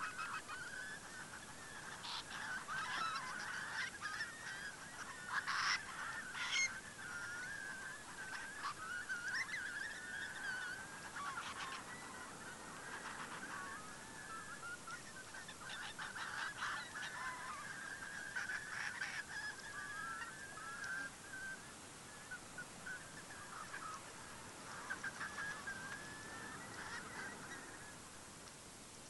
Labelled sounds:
Eurasian Whimbrel (Numenius phaeopus)
- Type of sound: chatter